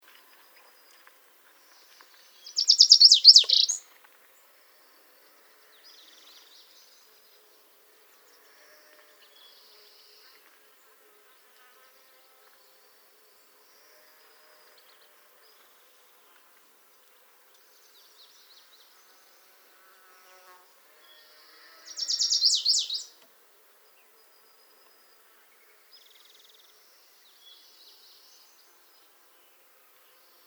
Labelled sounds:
Lazuli Bunting (Passerina amoena)
- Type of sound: song
- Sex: male
- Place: Blue Ridge Rd, Solano County, California, United States
- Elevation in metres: 750
- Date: 2023-05-09 10:13
- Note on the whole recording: Each Laz Bunting recordings in this Mix Canyon-Blue Ridge set on 5-9-23 is a different individual